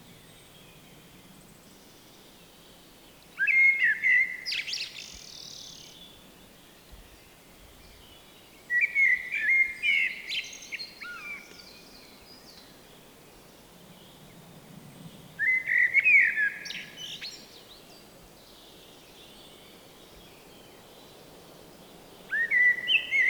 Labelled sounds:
Common Blackbird (Turdus merula)
- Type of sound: song